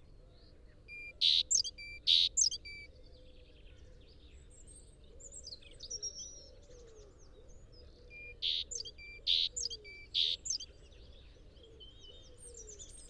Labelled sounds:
Great Tit (Parus major)